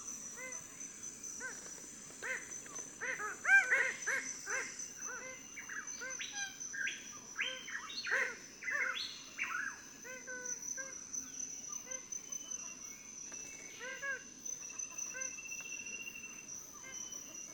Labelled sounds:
Red Bird-of-paradise (Paradisaea rubra)
- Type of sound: song